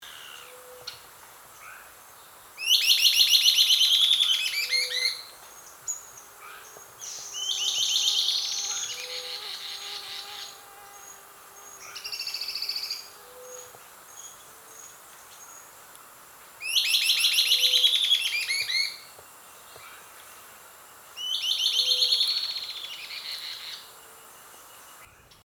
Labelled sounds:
Bicolored Antbird (Gymnopithys bicolor)
- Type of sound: song
- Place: Colibri Trail, Rio Ayampe Reserve, Manabí Province, Ecuador
- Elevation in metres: 30
- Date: 2022-02-26 09:00
- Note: About 10m away in understory of forest, attending an ant swarm